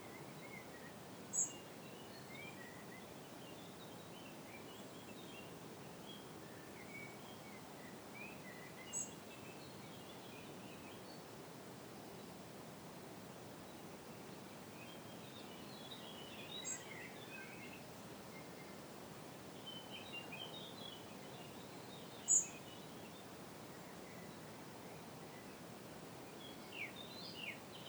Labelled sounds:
Spotted Flycatcher (Muscicapa striata)